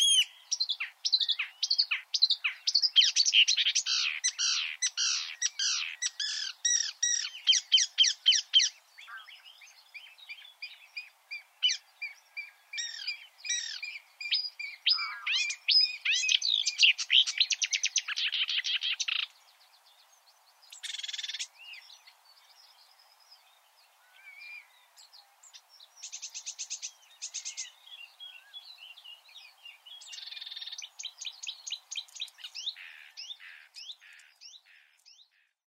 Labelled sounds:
Marsh Warbler (Acrocephalus palustris)
- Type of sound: song